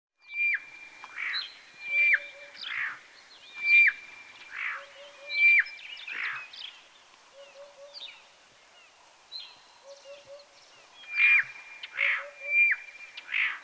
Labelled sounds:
White-tailed Shrike (Lanioturdus torquatus)
- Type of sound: song
- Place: Namibgrens guest farm, Namibia
- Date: 2016-11-06 6:30